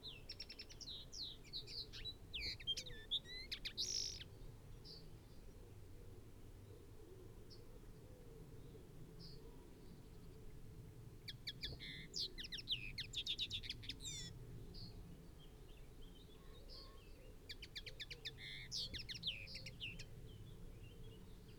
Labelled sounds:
Common Linnet (Linaria cannabina)
- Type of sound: song
- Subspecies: cannabina
- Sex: male
- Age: adult
- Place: Ryedale District, (near West Lutton), North Yorkshire, England, United Kingdom
- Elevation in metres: 100
- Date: 2021-04-30 07:34